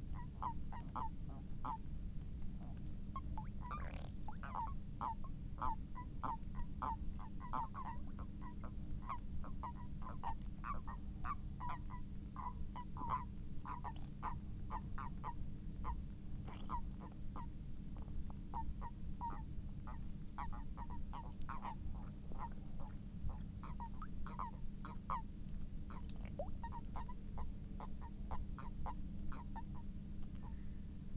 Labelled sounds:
Common Toad (Bufo bufo)
- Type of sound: advertisement call